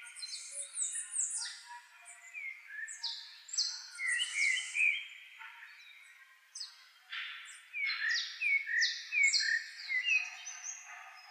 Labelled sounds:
Pale-breasted Thrush (Turdus leucomelas)